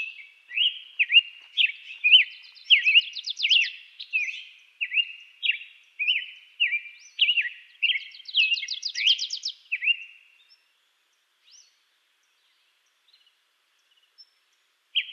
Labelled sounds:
Hepatic Tanager (Piranga hepatica)